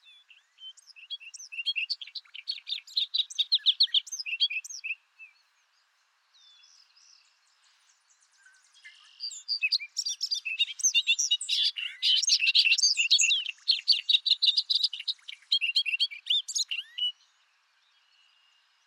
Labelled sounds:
Bobolink (Dolichonyx oryzivorus)
- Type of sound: song